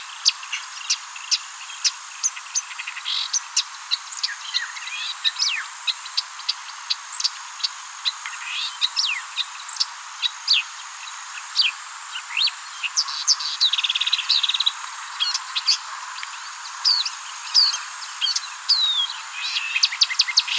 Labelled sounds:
Marsh Warbler (Acrocephalus palustris)
- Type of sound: song